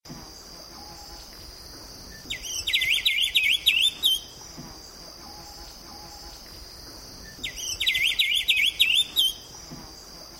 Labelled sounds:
White-winged Becard (Pachyramphus polychopterus)
- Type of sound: song
- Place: Los Llanos, Apure, Venezuela
- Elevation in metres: 90
- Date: 2007-04-12 00:00